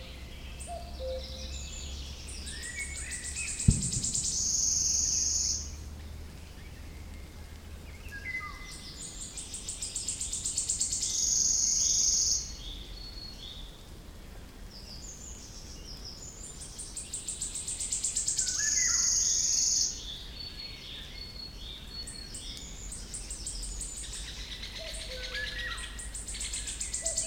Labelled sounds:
Wood Warbler (Phylloscopus sibilatrix)
- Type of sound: song